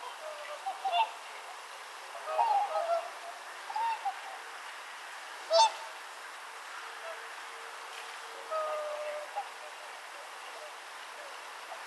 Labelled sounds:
Whooper Swan (Cygnus cygnus)